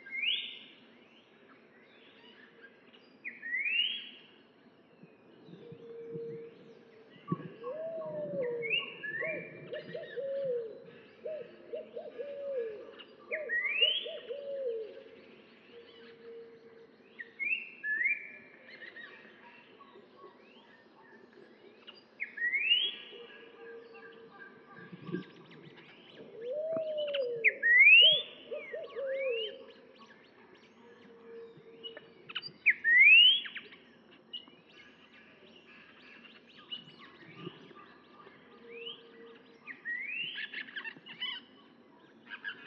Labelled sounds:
Red-billed Pigeon (Patagioenas flavirostris)
- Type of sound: song